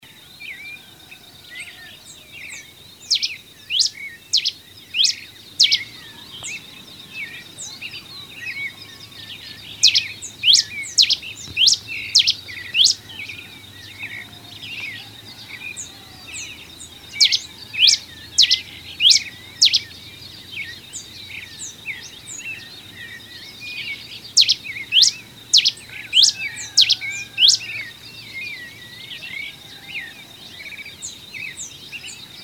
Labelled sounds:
Red Pileated Finch (Coryphospingus cucullatus)
- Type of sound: song
- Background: Turdus amaurochalinus (?)
- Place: Salta: Vaqueros, 12 km N Salta, Argentina
- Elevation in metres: 1285
- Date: 2015-01-28 06:25
- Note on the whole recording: Shrubby roadside near dry stony river bed